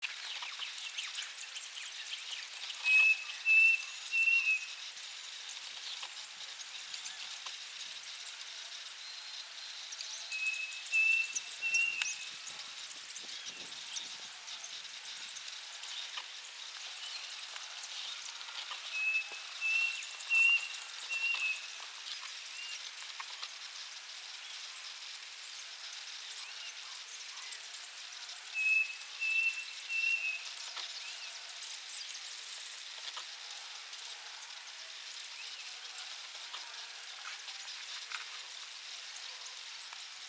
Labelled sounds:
Striped Cuckoo (Tapera naevia)
- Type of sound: song
- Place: La Bomba, Suchitoto, Cuscatlan, El Salvador
- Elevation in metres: 260
- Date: 2014-03-08 12:26